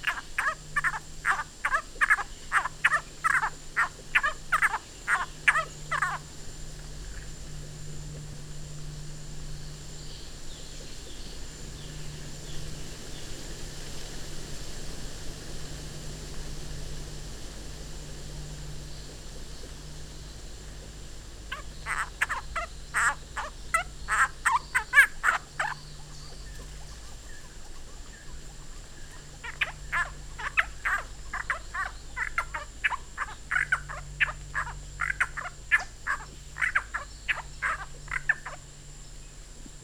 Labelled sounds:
Giant Wren (Campylorhynchus chiapensis)
- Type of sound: call, song
- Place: Pijijiapan, Chiapas, Mexico
- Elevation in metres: 0
- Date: 2017-09-06 12:00